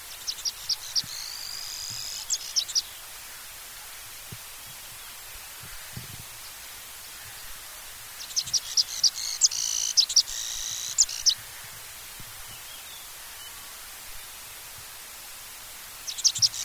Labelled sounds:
Pechora Pipit (Anthus gustavi)
- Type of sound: song